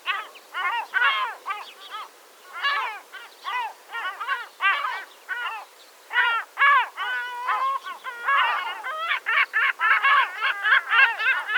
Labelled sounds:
Yellow-legged Gull (Larus michahellis)
- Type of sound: call